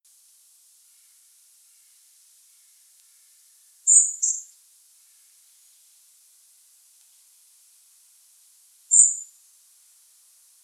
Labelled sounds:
European Robin (Erithacus rubecula)
- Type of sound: call
- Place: Arnhem, Arnhem, Gelderland, Netherlands
- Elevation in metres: 10
- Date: 2019-11-09 06:27
- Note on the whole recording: nocturnal stationary call